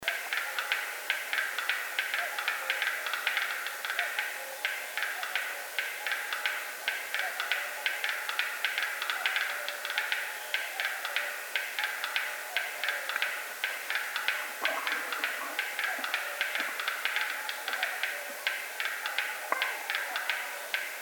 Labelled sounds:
Black-billed Capercaillie (Tetrao urogalloides)
- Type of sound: call, lekking calls
- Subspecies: urogalloides
- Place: Mongonmorit, Tov, Mongolia
- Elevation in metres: 2000
- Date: 2018-06-08 03:49